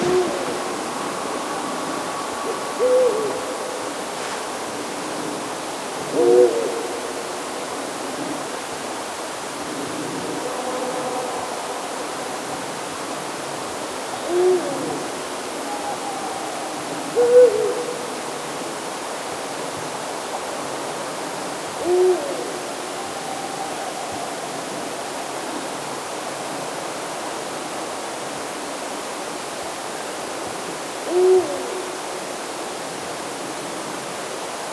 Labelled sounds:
Eurasian Eagle-Owl (Bubo bubo)
- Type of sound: song
- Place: Cuxhaven (near Beverstedt), Niedersachsen, Germany
- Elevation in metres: 10
- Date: 2018-02-19 21:30